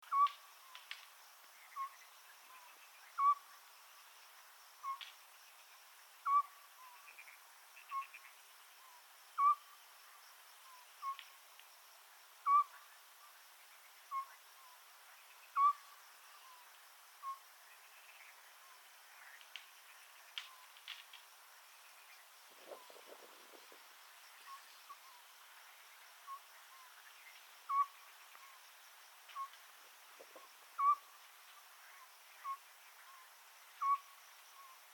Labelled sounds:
Cyprus Scops Owl (Otus cyprius)
- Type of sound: song
- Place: Prastio, Paphos, Cyprus
- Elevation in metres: 280
- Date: 2022-05-27 22:00
- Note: 2nd bird in the background. High pass filter because of the wind